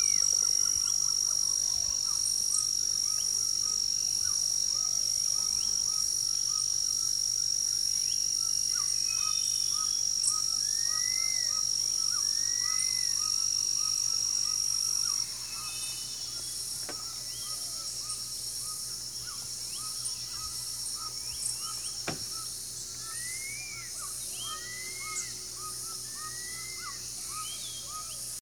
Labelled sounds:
Purple-throated Cotinga (Porphyrolaema porphyrolaema)
- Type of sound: song